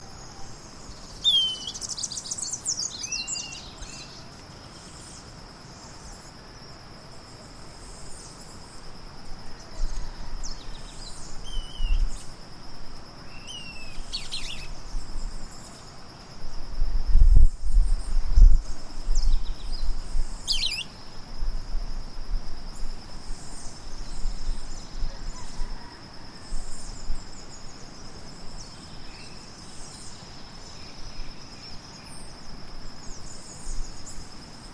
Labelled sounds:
Rusty-margined Flycatcher (Myiozetetes cayanensis)
- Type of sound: call, call/chatter?
- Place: Mindo, Pichincha, Ecuador
- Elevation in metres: 1200
- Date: 2012-04-01